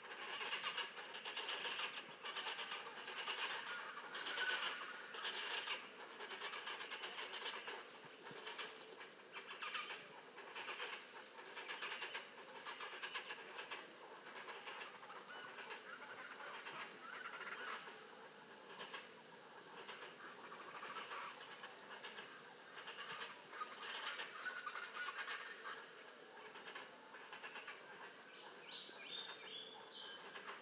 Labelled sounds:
Rufous-bellied Chachalaca (Ortalis wagleri)